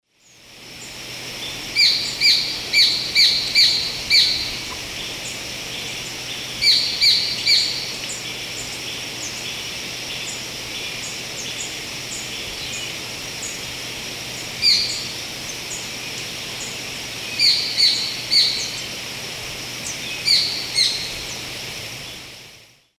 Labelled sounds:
Black-billed Treehunter (Thripadectes melanorhynchus)
- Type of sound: song
- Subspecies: melanorhynchus
- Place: Napo: Cascada San Rafael ('Coca Falls'), Ecuador
- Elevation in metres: 1300